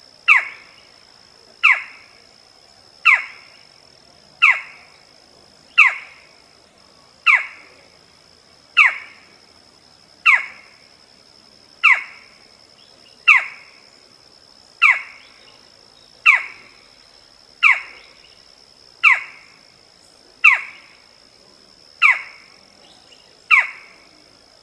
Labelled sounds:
Barred Forest Falcon (Micrastur ruficollis)